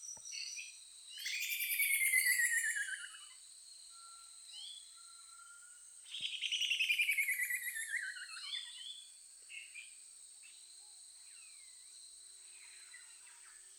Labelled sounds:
Amazonian Barred Woodcreeper (Dendrocolaptes certhia)
- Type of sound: song
- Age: adult
- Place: Tarapacá, Amazonas Department. Campamento Quebrada Bejuco, Colombia
- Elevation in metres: 80
- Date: 2019-11-17 09:00